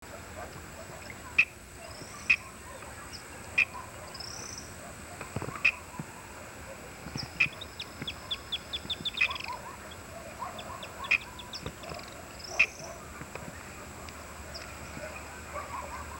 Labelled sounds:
Amazon Kingfisher (Chloroceryle amazona)
- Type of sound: call
- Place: RPPN Pontal da Barra - Pelotas, Rio Grande do Sul, Brazil
- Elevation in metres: 0
- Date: 2008-01-17 19:15